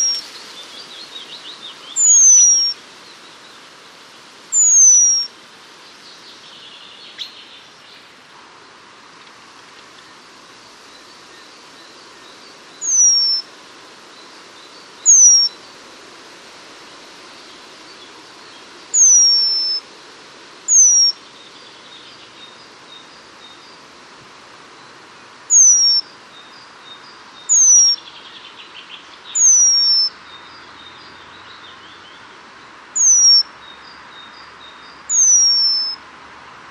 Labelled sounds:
Eurasian Penduline Tit (Remiz pendulinus)
- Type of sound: Call